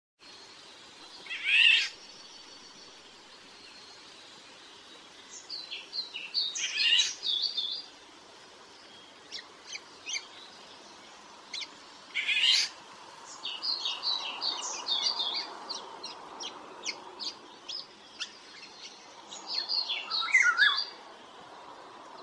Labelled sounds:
Eurasian Golden Oriole (Oriolus oriolus)
- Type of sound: call, song
- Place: Krogstorpsdammen, Mölltorp, Västergötland, Sweden
- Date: 2011-06-07 04:58